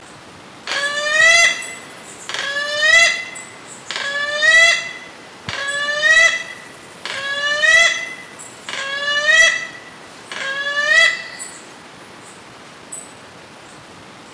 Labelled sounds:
Black-billed Mountain Toucan (Andigena nigrirostris)
- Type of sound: call
- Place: Dinira National Park, Lara, Venezuela
- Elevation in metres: 2400
- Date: 2000-07-23 09:00
- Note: ID certainty 100%. (Archiv. tape 111 side B track 34 seq. A)